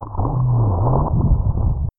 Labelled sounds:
Greater Rhea (Rhea americana)
- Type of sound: song
- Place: east of Ratzeburger See, Germany
- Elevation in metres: 20
- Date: 2013-02-16 14:26
- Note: booming song of a male bird. There is now a feral population of this species in northern Germany, counting about 120 adult birds. At the time of recording, 25 birds were feeding on a rapeseed field. The dominant males were booming once in a while, but hard to catch as only single calls are given